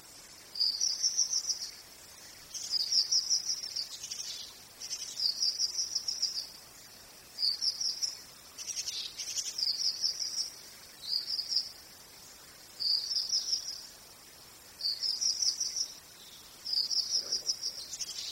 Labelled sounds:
White-bellied Erpornis (Erpornis zantholeuca)
- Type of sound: call, song
- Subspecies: interposita
- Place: Fraser's Hill, Pahang, Malaysia
- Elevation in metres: 1200
- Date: 2015-03-15 09:30